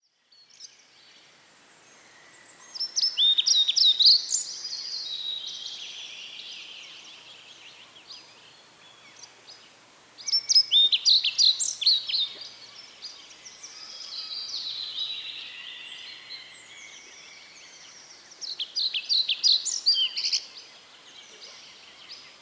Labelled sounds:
European Pied Flycatcher (Ficedula hypoleuca)
- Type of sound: song
- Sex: male
- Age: adult
- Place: Ylöjärvi, Tampere, Pirkanmaa, Finland
- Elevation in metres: 100
- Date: 2021-05-15 06:30